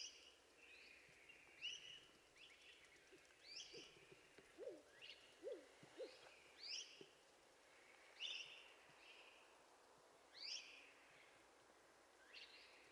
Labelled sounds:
Nutting's Flycatcher (Myiarchus nuttingi)
- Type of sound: dawn song